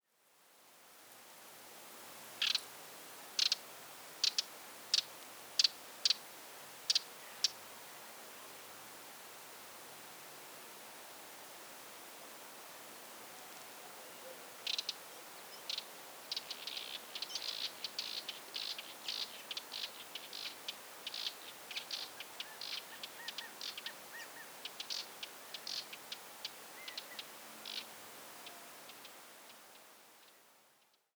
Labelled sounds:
House Wren (Troglodytes aedon)
- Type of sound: call
- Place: Mahuida - Sendero Guayacan, Chile
- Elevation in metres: 1000
- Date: 2024-04-08 09:30